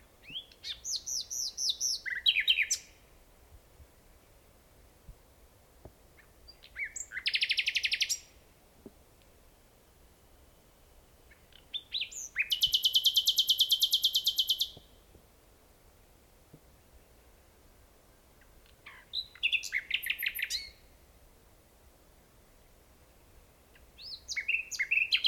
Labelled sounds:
Common Nightingale (Luscinia megarhynchos)
- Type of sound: song